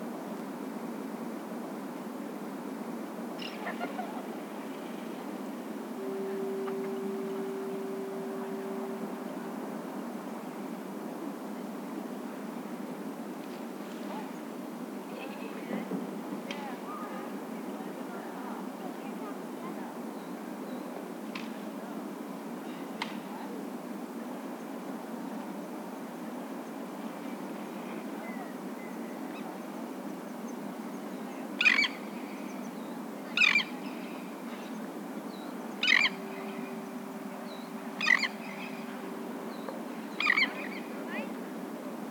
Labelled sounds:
Elegant Tern (Thalasseus elegans)
- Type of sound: call